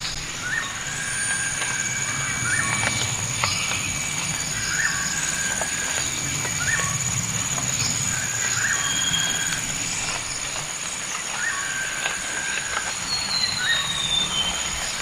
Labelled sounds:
Dark-throated Oriole (Oriolus xanthonotus)
- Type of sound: song
- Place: Panti Bird Sanctuary, Johor, Malaysia
- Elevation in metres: 30
- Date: 2014-07-20 14:00